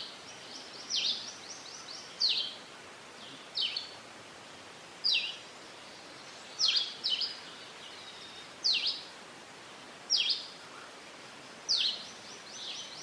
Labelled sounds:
Chivi Vireo (Vireo chivi)
- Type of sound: song